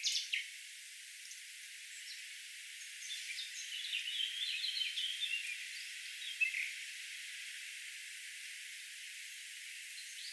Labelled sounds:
Common Nightingale (Luscinia megarhynchos)
- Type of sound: song